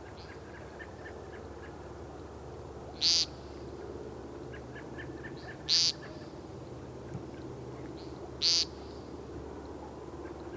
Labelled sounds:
American Woodcock (Scolopax minor)
- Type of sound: song